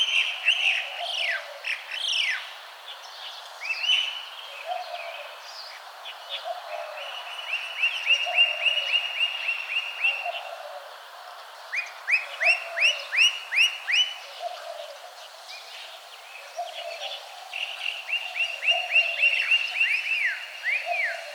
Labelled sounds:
Crested Myna (Acridotheres cristatellus)